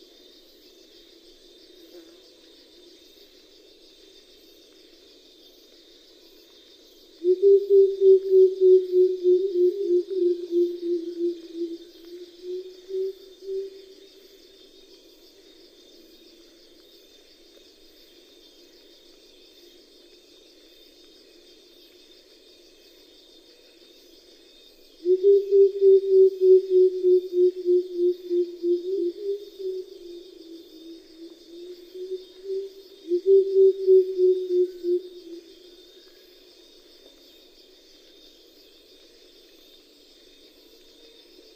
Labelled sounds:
Black-throated Coucal (Centropus leucogaster)
- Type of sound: song